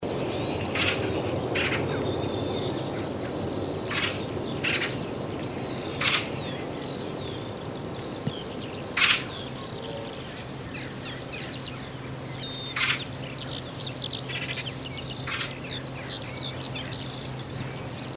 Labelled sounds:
Eurasian Magpie (Pica pica)
- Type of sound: call
- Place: Porsemosen, Denmark
- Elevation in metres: 10
- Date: 1982-05-14